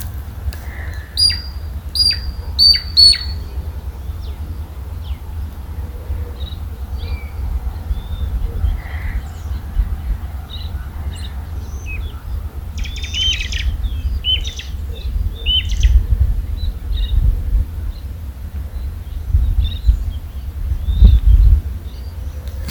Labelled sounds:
Scrub Blackbird (Dives warczewiczi)
- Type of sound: alarm call, alternate call
- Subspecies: warczewiczi
- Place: Manglares Churute Ecological Reserve, Guayas, Ecuador
- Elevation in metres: 0
- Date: 2021-11-15 09:00